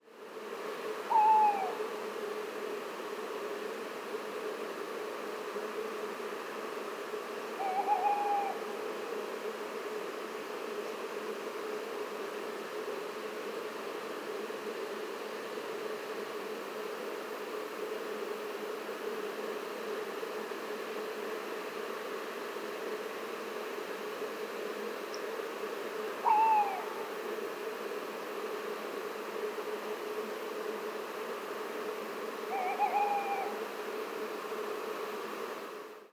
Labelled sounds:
Tawny Owl (Strix aluco)
- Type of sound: song
- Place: Bardanac (near Pessac), Gironde, Nouvelle-Aquitaine, France
- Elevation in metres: 30
- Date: 2021-08-17 01:30